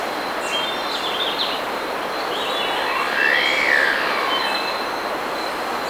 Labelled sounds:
Wattled Guan (Aburria aburri)
- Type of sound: song
- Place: Alto Bonito, Cañón del río Barbas, Vereda Cruces, Filandia, Quindío, Colombia
- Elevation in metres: 1850
- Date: 2008-01-14 06:15
- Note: ID accurancy: 100%. Habitat: Low montane humid forest. Code: OHM021A_0138 Aburria aburri. Equipment: Marantz PMD 222 with Sennheiser ME 66, TDK 60 SA-II